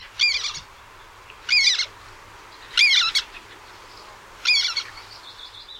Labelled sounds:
Black Tern (Chlidonias niger)
- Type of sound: call
- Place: Gmina Goniądz (near Goniądz), moniecki, podlaskie, Poland
- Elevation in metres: 110
- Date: 2011-05-23 07:00